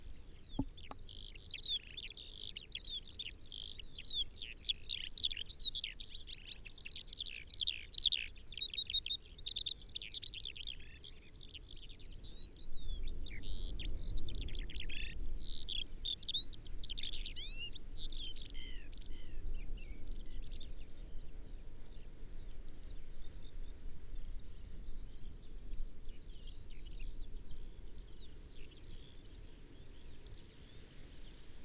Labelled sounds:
Eurasian Skylark (Alauda arvensis)
- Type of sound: song
- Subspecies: arvensis
- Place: Ryedale District (near West Lutton), North Yorkshire, England, United Kingdom
- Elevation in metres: 120
- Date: 2019-06-30 06:58